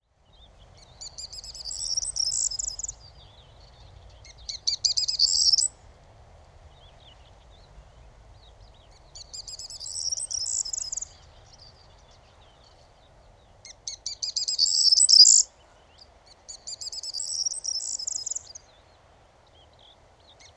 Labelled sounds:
Corn Bunting (Emberiza calandra)
- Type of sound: song
- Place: Messinia, Peloponnese, Peloponnisos Dytiki Ellada ke Ionio, Greece
- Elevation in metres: 0
- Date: 2019-04-03 11:00